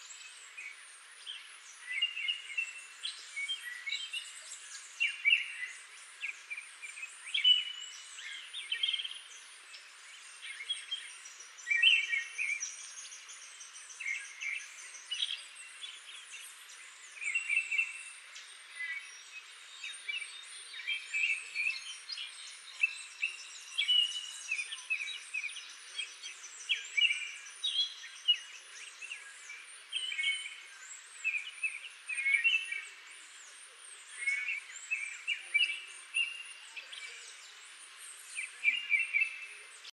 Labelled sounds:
Black Thrush (Turdus infuscatus)
- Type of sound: song